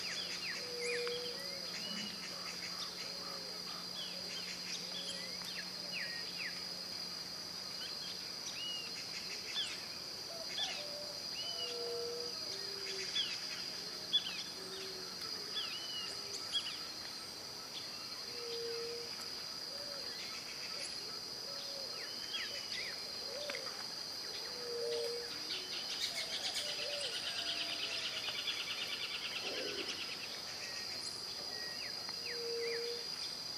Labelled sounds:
White-tipped Dove (Leptotila verreauxi)
- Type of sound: song
- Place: Condomínio Mansões do Araguaia - Nova Crixás, Goiás, Brazil
- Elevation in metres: 240
- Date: 2023-10-14 6:18